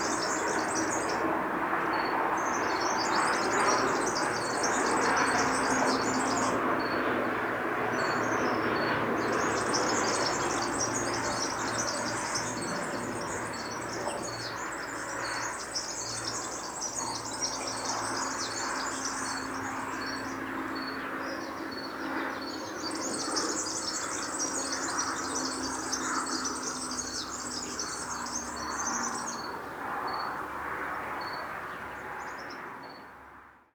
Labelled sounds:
European Serin (Serinus serinus)
- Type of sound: song